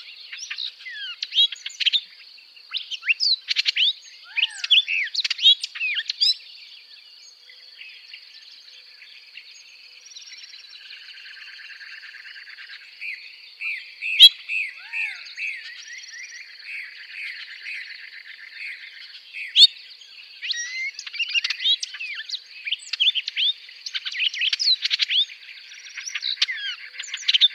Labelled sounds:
Hooded Oriole (Icterus cucullatus)